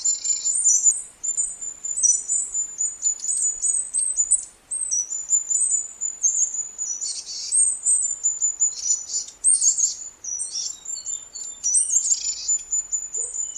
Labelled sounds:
Long-tailed Tit (Aegithalos caudatus)